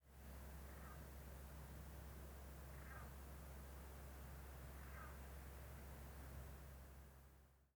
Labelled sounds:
Brant Goose (Branta bernicla)
- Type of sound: nocturnal flight call
- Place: Rùm, Highland Council, Scotland, United Kingdom
- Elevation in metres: 10
- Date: 2021-09-19 21:49